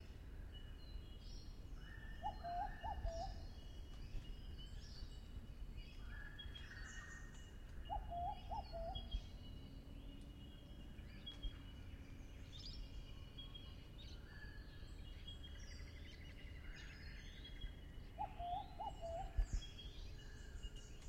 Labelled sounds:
Bar-shouldered Dove (Geopelia humeralis)
- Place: Gold Creek Reservoir, Australia
- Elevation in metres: 150
- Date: 2011-09-05